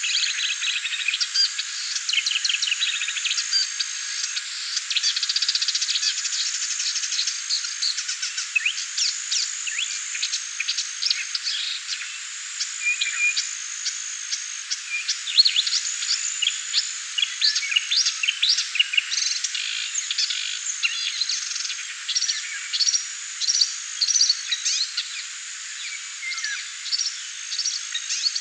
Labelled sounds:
Marsh Warbler (Acrocephalus palustris)